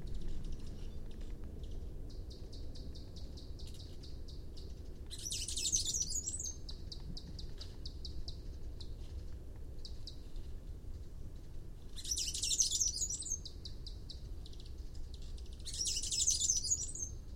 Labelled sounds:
Cinnamon-bellied Flowerpiercer (Diglossa baritula)
- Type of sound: song